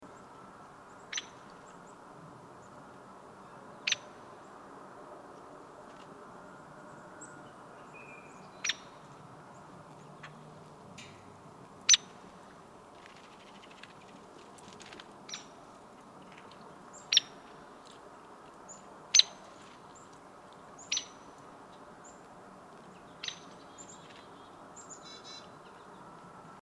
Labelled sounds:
Downy Woodpecker (Dryobates pubescens)
- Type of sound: call
- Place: Beaver Brook Association - Brown Lane Barn, Hollis, Hillsborough County, New Hampshire, United States
- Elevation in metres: 100
- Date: 2020-12-24 09:30
- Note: First recording using the Tentacles Sync TRACK E, very small recorder with 32 bit float, sounds great and will be helpfully on my long hikes. Gear - Tentacles-Sync TRACK-E with a Sennheiser ME-62 and a Telinga Univ. MK II